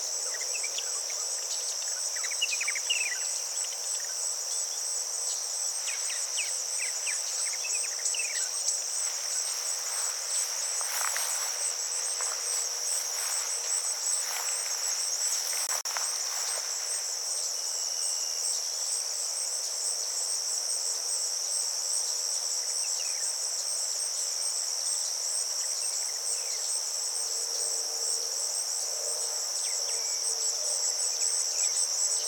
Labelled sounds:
Purple Martin (Progne subis)
- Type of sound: song